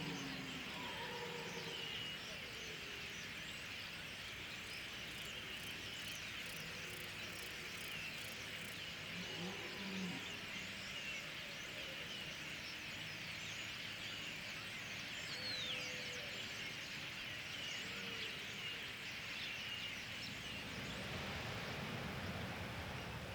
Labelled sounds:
Common Starling (Sturnus vulgaris)